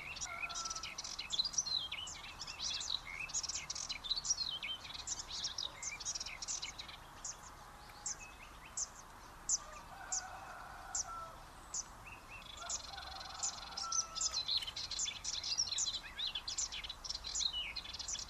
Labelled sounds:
Melodious Warbler (Hippolais polyglotta)
- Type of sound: song